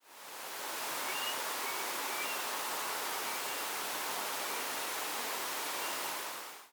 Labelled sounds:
Eurasian Stone-curlew (Burhinus oedicnemus)
- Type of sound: call
- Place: Santa Maria, Mato Santo Espírito(near Tavira), Tavira, Faro, Portugal
- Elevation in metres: 30
- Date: 2020-02-24 00:56